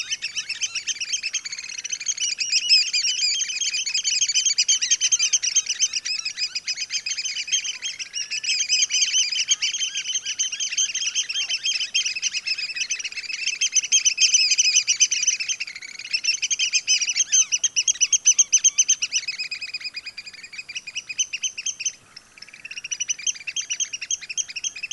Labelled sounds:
Eurasian Oystercatcher (Haematopus ostralegus)
- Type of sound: flight call